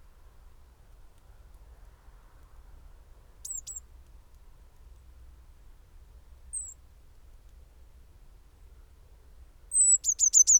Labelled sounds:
Eurasian Blue Tit (Cyanistes caeruleus)
- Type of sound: call